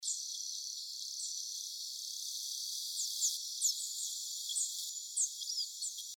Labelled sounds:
Blue Dacnis (Dacnis cayana)
- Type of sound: call, flight call
- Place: Bosque Camino Chagra II / Comunidad Guacamayo - Araracuara / Solano, Caqueta, Colombia
- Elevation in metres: 130
- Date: 2022-02-19 07:30